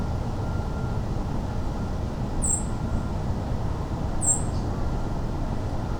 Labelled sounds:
White-throated Sparrow (Zonotrichia albicollis)
- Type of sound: flight call
- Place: Boise, Ada County, Idaho, United States
- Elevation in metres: 2800
- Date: 2022-10-15 07:46
- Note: Very high pitched